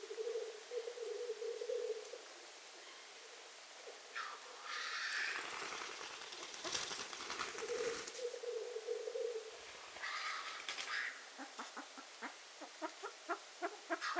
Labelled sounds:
Black Grouse (Lyrurus tetrix)